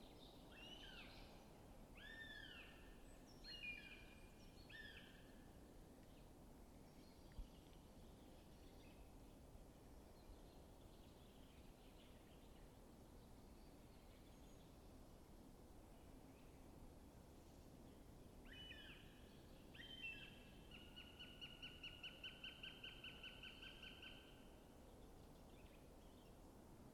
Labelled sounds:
Northern Goshawk (Accipiter gentilis)
- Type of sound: call